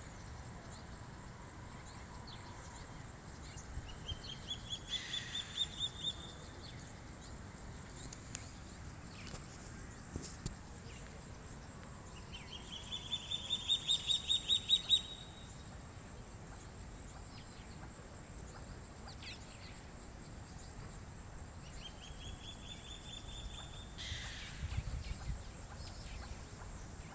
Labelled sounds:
Gabar Goshawk (Micronisus gabar)
- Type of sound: call